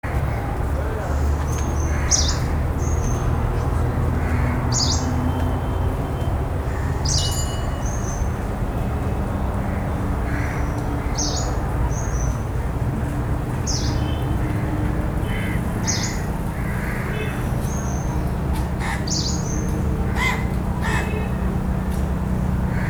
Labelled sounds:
Green Warbler (Phylloscopus nitidus)
- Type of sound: call
- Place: Bardez (near Calangute), North Goa, Goa, India
- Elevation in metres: 10
- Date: 2014-11-16 14:00